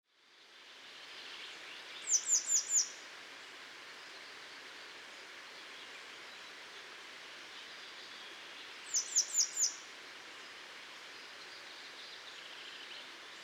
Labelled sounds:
Grey Wagtail (Motacilla cinerea)
- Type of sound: song
- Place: Åreberg, Tibro, Västergötland, Sweden
- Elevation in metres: 110
- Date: 2016-05-23 12:17